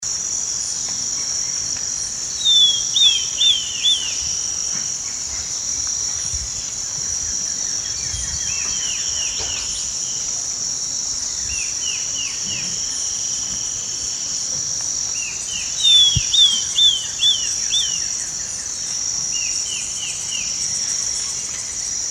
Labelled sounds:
Chestnut-crowned Becard (Pachyramphus castaneus)
- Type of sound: song
- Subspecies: saturatus
- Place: Orellana: 'Maxus' road km 37 (27 km SSE Pompeya), Ecuador
- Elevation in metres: 250
- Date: 1994-11-04 07:00